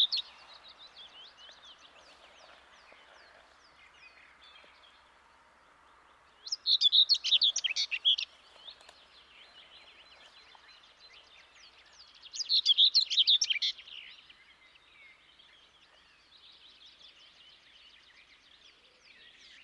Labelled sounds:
Common Whitethroat (Curruca communis)